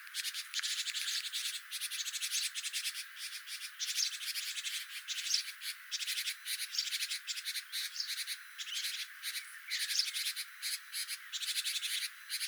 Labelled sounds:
Great Tit (Parus major)
- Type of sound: alarm call
- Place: Landje van Geijsel (near Ouderkerk aan de Amstel), Ouder-Amstel, Noord-Holland, Netherlands
- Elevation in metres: 0
- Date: 2021-05-06 08:45